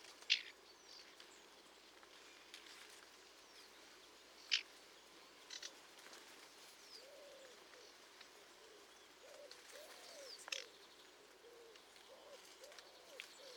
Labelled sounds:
Common Reed Bunting (Emberiza schoeniclus)
- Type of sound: alarm call